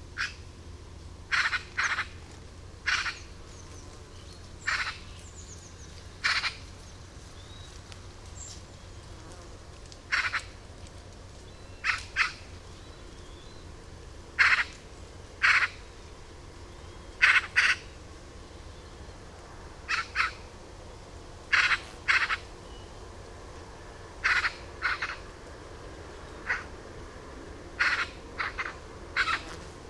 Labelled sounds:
Eurasian Magpie (Pica pica)
- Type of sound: call